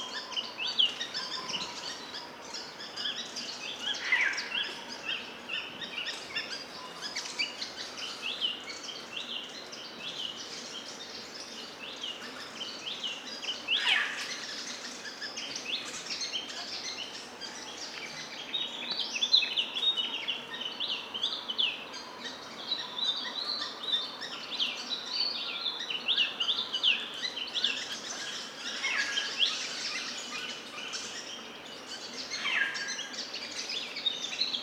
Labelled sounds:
Fairy Gerygone (Gerygone palpebrosa)